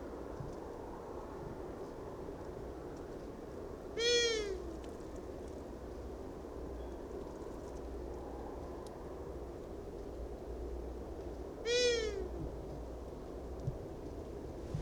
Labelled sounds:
Long-eared Owl (Asio otus)
- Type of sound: song